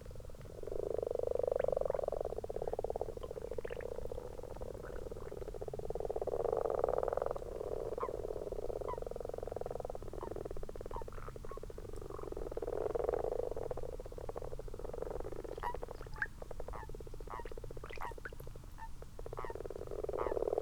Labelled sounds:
Common Frog (Rana temporaria)
- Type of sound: advertisement call